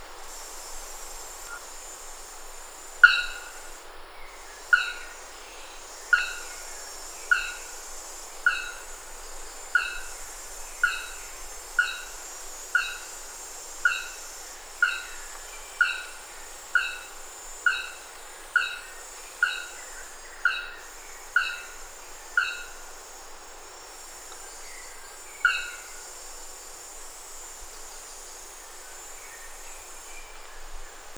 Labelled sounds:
Bearded Bellbird (Procnias averano)
- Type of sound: canto